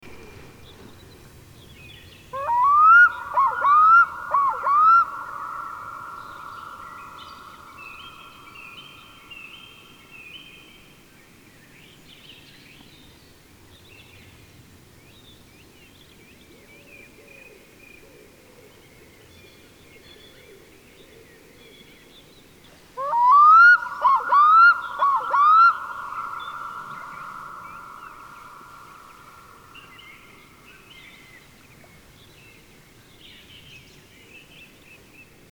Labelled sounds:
Black-throated Loon (Gavia arctica)
- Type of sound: Song
- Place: Stora Valsjön, Unden, Västergötland, Sweden
- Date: 2010-05-05 21:10